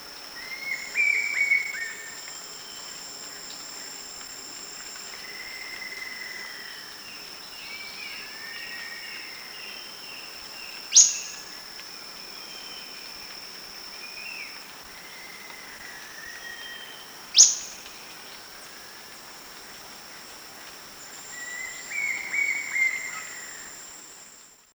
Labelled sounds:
Cream-colored Woodpecker (Celeus flavus)
- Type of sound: song